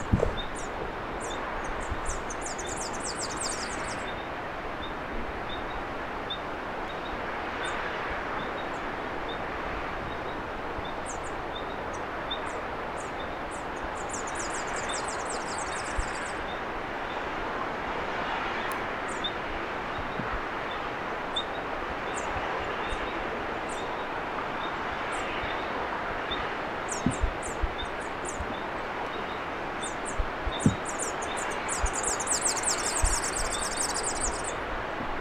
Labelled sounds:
Burnished-buff Tanager (Stilpnia cayana)
- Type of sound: song
- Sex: female, male
- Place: Acampamento base do Monte Roraima, Venezuela
- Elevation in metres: 1900
- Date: 2017-02-06 07:00